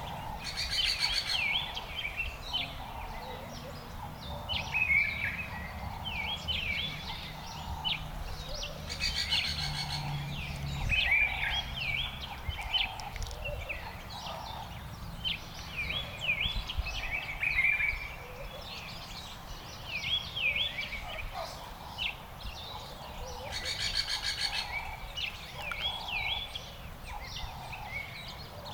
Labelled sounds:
Cardinal Woodpecker (Dendropicos fuscescens)
- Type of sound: call